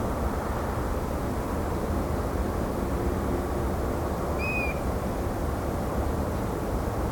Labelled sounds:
European Golden Plover (Pluvialis apricaria)
- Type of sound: nocturnal flight call
- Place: Great Britain (near Shirley), West Midlands, England, United Kingdom
- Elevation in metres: 130
- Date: 2021-03-16 00:30
- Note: Recorded at night over a garden in a suburban housing estate. No modifications of the recording made. Anthropogenic noise from nearby motorway